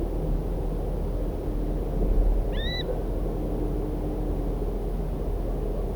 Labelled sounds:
Little Grebe (Tachybaptus ruficollis)
- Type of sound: nocturnal flight call
- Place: Marki, Wołomin County, Masovian Voivodeship, Poland
- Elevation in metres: 80
- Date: 2020-04-24 23:00